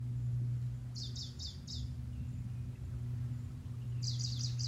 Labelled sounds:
Red-headed Myzomela (Myzomela erythrocephala)
- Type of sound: call
- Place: Buffalo Creek, City of Darwin, Northern Territory, Australia
- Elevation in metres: 0
- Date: 2023-07-06 10:00
- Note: A bird calling twice from mangroves near the boat ramp